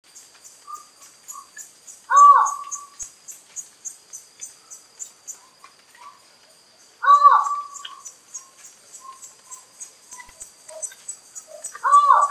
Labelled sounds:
Collared Forest Falcon (Micrastur semitorquatus)
- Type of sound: song
- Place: Goiânia -GO. Alta Floresta Eventos - Av. Samambaia Campus UFGO., Brazil
- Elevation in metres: 800
- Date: 2018-02-24 07:20